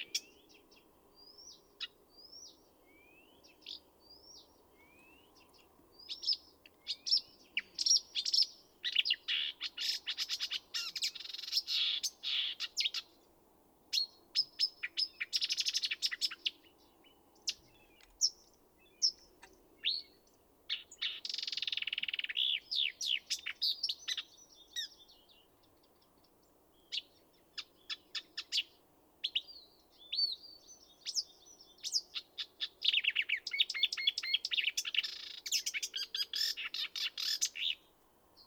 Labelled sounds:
Marsh Warbler (Acrocephalus palustris)
- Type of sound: song